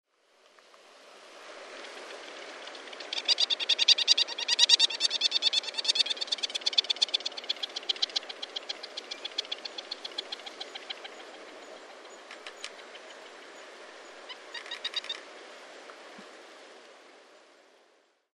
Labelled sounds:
Herald Petrel (Pterodroma heraldica)
- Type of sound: song
- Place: Mount Maungapu, Aitutaki, Cook Islands, New Zealand
- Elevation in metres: 124
- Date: 2012-07-25 18:04
- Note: Same birds as XC 110900. Unfortunately very windy and lots of palm trees rustling and hissing... Recording low-frequency filtered. Recording equipment: Telinga Pro 7 Stereo Dat Mic, Sound Devices 702